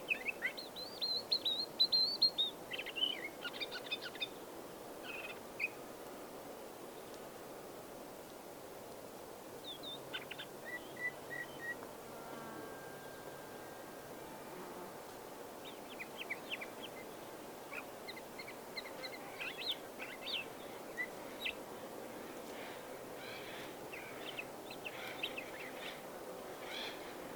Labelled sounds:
Crissal Thrasher (Toxostoma crissale)
- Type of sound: song